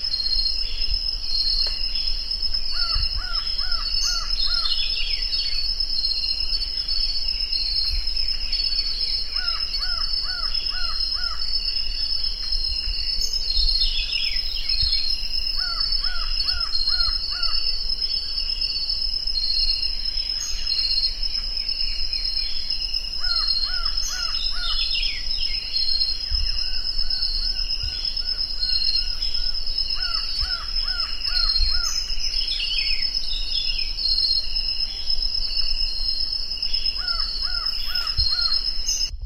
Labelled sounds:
Variable Antshrike (Thamnophilus caerulescens)
- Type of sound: song